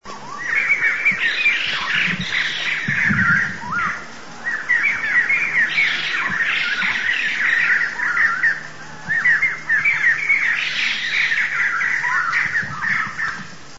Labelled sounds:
White-crested Laughingthrush (Garrulax leucolophus)
- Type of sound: call
- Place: Khao Yai National Park, Nakhon Ratchasima, Thailand
- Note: Group